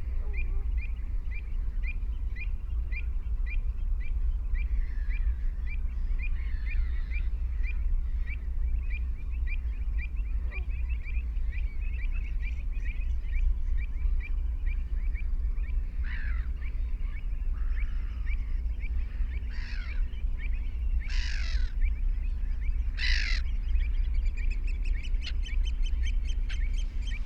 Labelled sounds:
Black-headed Gull (Chroicocephalus ridibundus)